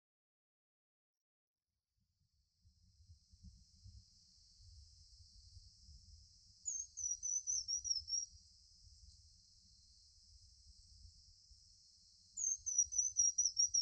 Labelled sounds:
Nepal Cupwing (Pnoepyga immaculata)
- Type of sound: song
- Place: Sigli, Dehradun, Uttarakhand, India
- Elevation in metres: 900
- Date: 2017-10-24 16:30
- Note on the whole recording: Construction noises (jackhammer, JCB engine) have been filtered out of recording. Hiss removed. Bird was amongst mixed Lantana camara and Ipomea hederifolia dominant bushes on a scrubby hillside, close to the ground and about 3m from recorder. Weather was cool (~20 deg.C) and clear